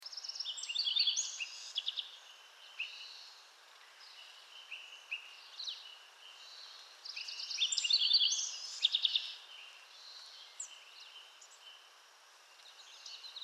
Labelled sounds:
House Wren (Troglodytes aedon)
- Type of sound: call, song
- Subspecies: cahooni
- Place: Mesa El Campanero, Yécora, Sonora, Mexico
- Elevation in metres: 2100
- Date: 2019-07-29 06:42
- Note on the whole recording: different individual from recorded later (XC513080); interval shortened at 0:40